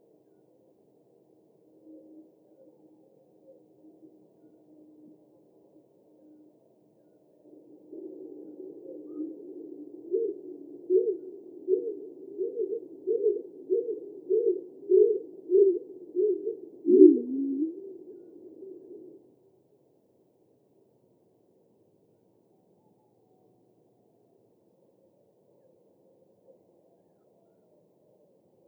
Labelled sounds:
Stock Dove (Columba oenas)
- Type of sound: song